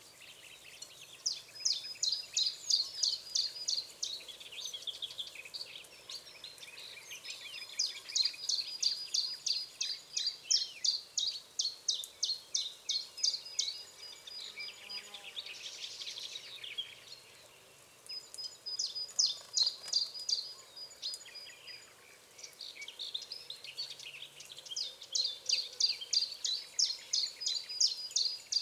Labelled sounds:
Common Chiffchaff (Phylloscopus collybita)
- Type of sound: song